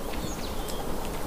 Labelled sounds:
Marsh Tit (Poecile palustris)
- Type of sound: alarm call
- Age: adult
- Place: Gmina Koniecpol (near Załęże), częstochowski, śląskie, Poland
- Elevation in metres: 220
- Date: 2019-12-15 10:00